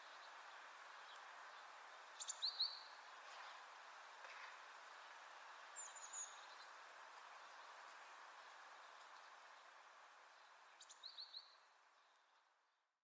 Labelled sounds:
Great Tit (Parus major)
- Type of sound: call